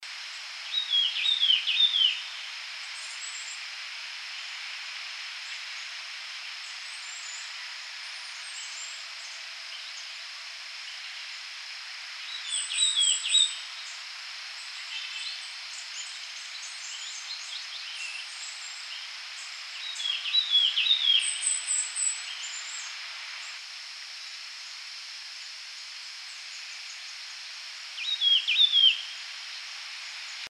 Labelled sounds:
Elegant Tit (Pardaliparus elegans)
- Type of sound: song
- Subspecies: visayanus
- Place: Nug-As Forest, Alcoy, Cebu, Central Visayas, Philippines
- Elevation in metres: 750
- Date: 2020-02-29 08:05